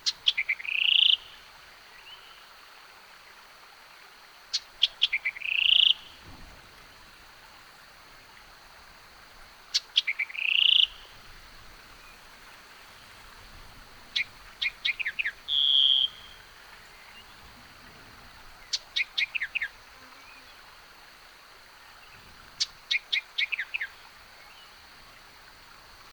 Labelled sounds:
African Yellow Warbler (Iduna natalensis)
- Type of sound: song